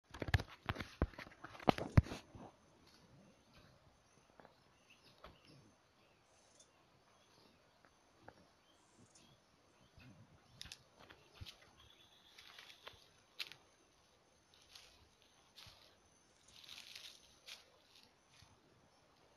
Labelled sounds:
Sickle-winged Guan (Chamaepetes goudotii)
- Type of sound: song
- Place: Salento, Quindío, Colombia
- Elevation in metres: 1800
- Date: 2018-09-29 07:00